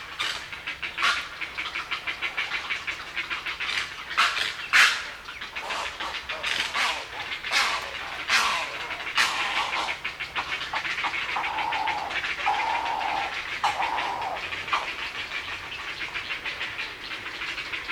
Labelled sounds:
Grey Heron (Ardea cinerea)